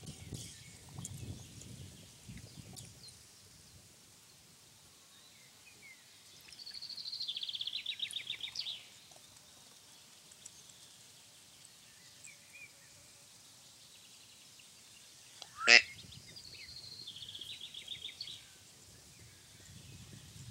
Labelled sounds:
Gadwall (Mareca strepera)
- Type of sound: call